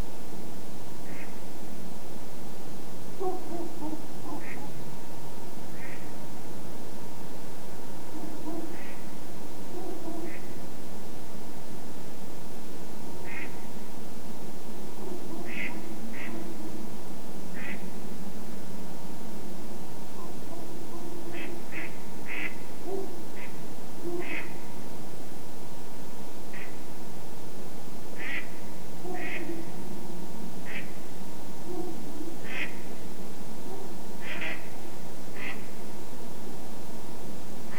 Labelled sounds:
Mallard (Anas platyrhynchos)
- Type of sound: nocturnal flight call